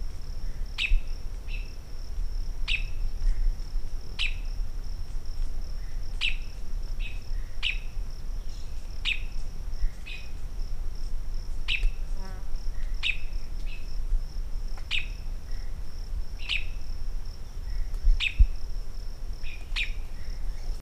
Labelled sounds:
White-shouldered Fire-eye (Pyriglena leucoptera)
- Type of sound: call